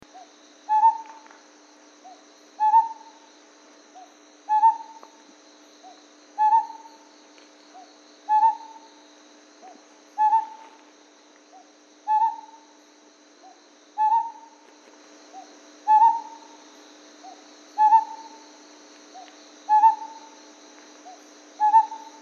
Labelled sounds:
Ryukyu Scops Owl (Otus elegans)
- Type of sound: song
- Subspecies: elegans
- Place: Yuwandake area, Amami Island, Japan
- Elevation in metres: 550
- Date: 2013-06-15 21:33
- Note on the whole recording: Natural song - two cuts spliced together